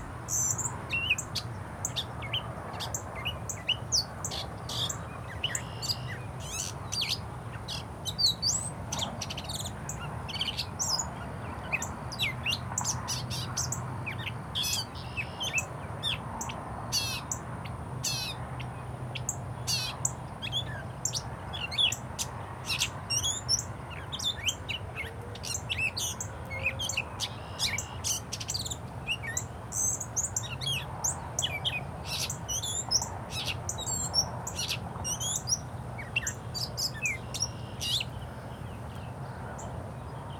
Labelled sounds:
Grey Catbird (Dumetella carolinensis)